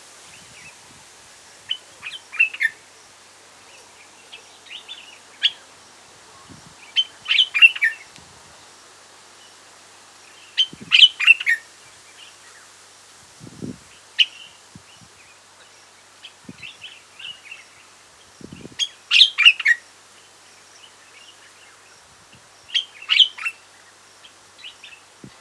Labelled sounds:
Dark-capped Bulbul (Pycnonotus tricolor)